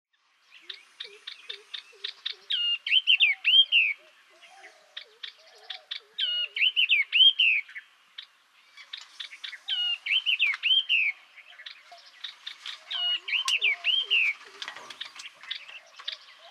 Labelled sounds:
Yellow-eyed Babbler (Chrysomma sinense)
- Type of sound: song
- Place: Yala National Park, Sri Lanka
- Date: 2016-03-26 10:00